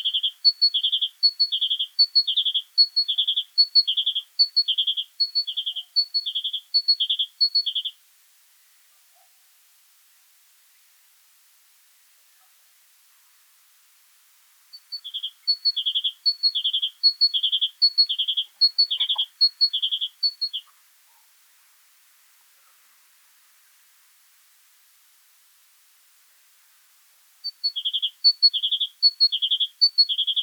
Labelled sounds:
Great Tit (Parus major)
- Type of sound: song